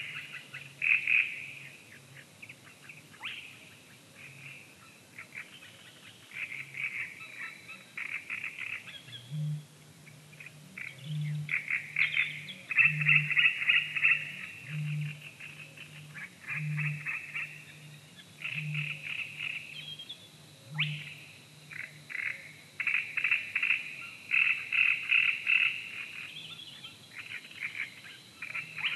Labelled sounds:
Great Reed Warbler (Acrocephalus arundinaceus)
- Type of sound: song